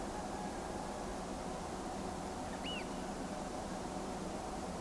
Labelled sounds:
Eurasian Oystercatcher (Haematopus ostralegus)
- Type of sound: nocturnal flight call
- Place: Wavrans-sur-l'Aa - Pas-de-Calais, France
- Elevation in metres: 60
- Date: 2020-05-07 03:00